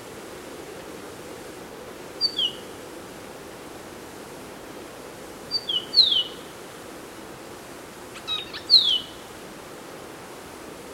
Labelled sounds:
Chestnut-breasted Chlorophonia (Chlorophonia pyrrhophrys)
- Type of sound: song